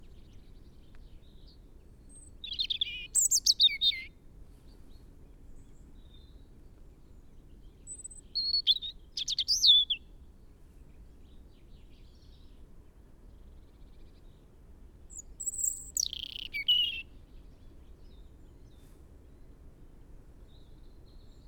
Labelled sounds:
European Robin (Erithacus rubecula)
- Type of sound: song
- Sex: male
- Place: Ryedale District (near West Lutton), North Yorkshire, England, United Kingdom
- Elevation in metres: 100
- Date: 2015-02-13 08:07
- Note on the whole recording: Robin song ... not filtered ... parabolic ... windy